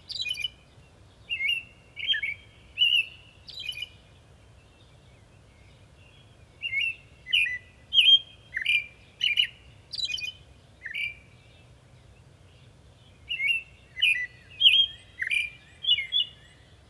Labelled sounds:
American Robin (Turdus migratorius)
- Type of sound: dawn song